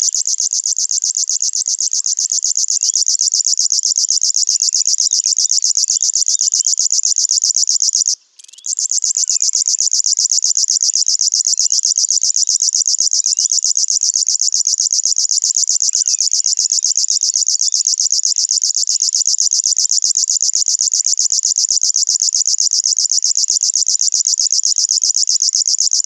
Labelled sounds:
River Warbler (Locustella fluviatilis)
- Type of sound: song